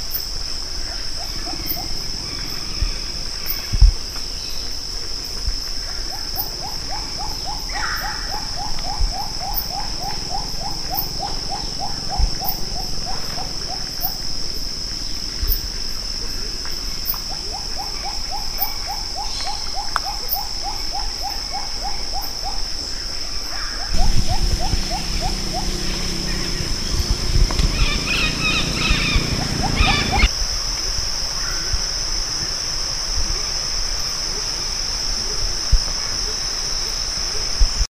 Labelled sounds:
Amboyna Cuckoo-Dove (Macropygia amboinensis)
- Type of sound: song